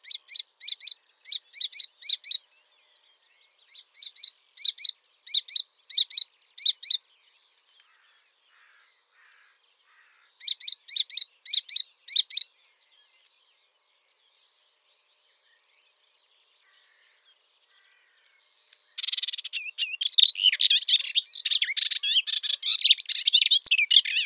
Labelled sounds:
Melodious Warbler (Hippolais polyglotta)
- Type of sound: song
- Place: Chavenay, Yvelines, Île-de-France, France
- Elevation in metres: 130
- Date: 2020-05-08 09:00